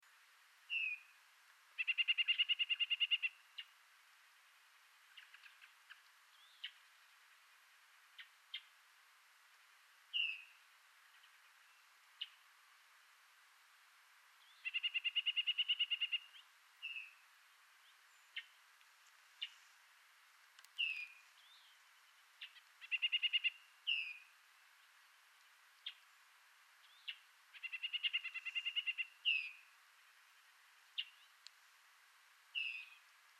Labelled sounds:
Hermit Thrush (Catharus guttatus)
- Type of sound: alarm call, call
- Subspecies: auduboni
- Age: adult
- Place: Rucker Canyon, Chiricahua Mountains, United States
- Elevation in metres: 1800
- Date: 2020-05-03 17:38
- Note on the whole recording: evidently some alarm situation; definitely Hermit Thrush whine and chup calls, also a burry call that seems to be the whistle equivalent in this taxon